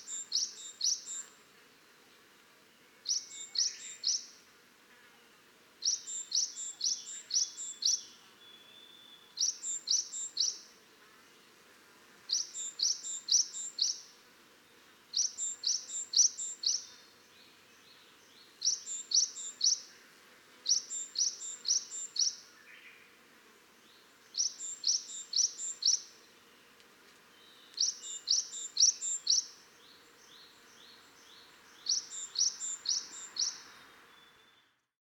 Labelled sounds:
Japanese Tit (Parus minor)
- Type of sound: song